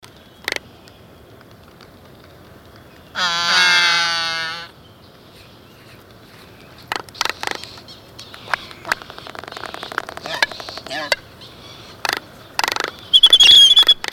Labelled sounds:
Laysan Albatross (Phoebastria immutabilis)
- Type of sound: call, song
- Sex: female, male
- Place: Sand Island Midway Atoll, United States
- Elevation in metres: 10
- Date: 1997-12-22
- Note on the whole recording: Laysan albatross pair dancing